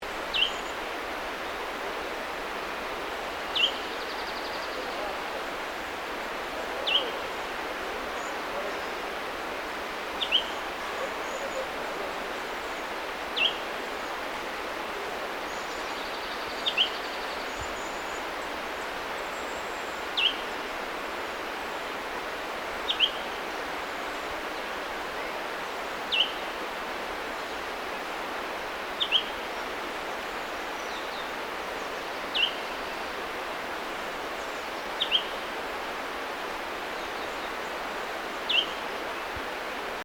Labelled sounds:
Striated Bulbul (Alcurus striatus)
- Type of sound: song
- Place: Lama Camp, Arunachal Pradesh, India
- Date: 2009-02-13